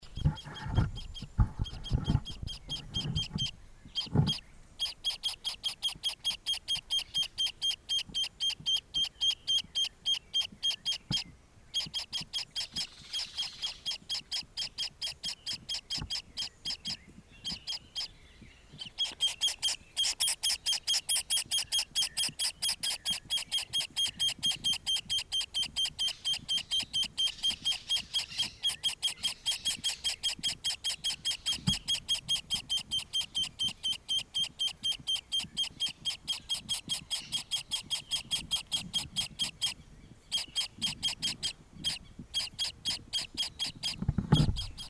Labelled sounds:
Buff-bellied Puffbird (Notharchus swainsoni)
- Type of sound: begging call
- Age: nestling
- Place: San Pedro, Paraguay
- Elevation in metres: 200
- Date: 2015-12-01 12:00
- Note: Nestlings begging from within termitarium nest